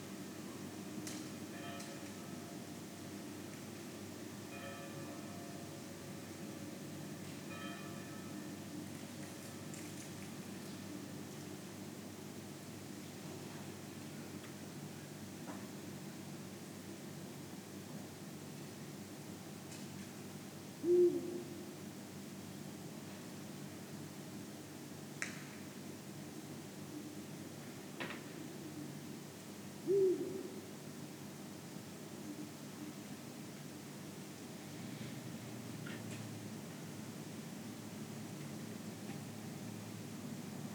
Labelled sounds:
Eurasian Eagle-Owl (Bubo bubo)
- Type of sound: song